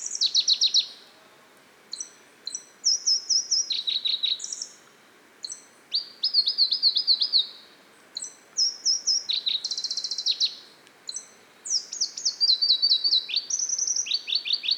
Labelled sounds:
Pallas's Leaf Warbler (Phylloscopus proregulus)
- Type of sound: song